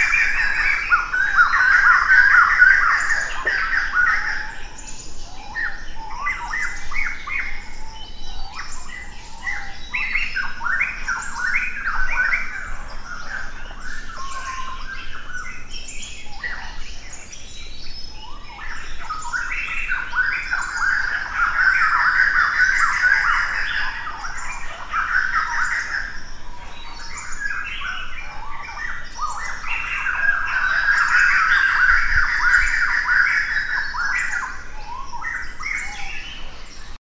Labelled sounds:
White-crested Laughingthrush (Garrulax leucolophus)
- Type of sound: call